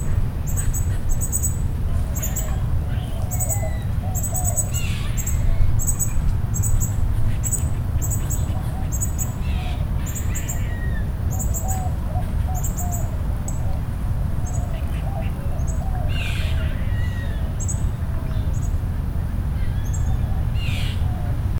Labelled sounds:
Northern Cardinal (Cardinalis cardinalis)